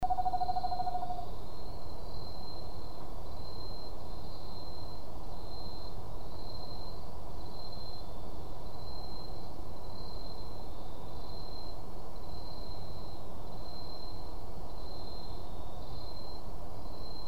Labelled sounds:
Foothill Screech Owl (Megascops roraimae)
- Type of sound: duet, song
- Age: adult
- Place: Pico Relampago, Colombia
- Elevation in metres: 1300
- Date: 2021-01-27 23:00
- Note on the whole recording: Las grabaciones fueron realizadas mediante la instalación de un SOUNDMETER SM4